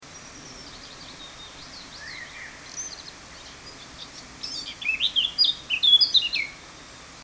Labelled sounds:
Eurasian Blackcap (Sylvia atricapilla)
- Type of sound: song
- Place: cycle track near TNO, Vlakte van Waalsdorp, Meijendel, Wassenaar, Zuid-Holland, Netherlands
- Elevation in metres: 0
- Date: 2013-06-01 20:27
- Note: Bird in small tree next to cycle track. Recorded with Edirol R09-HR (internal microphone)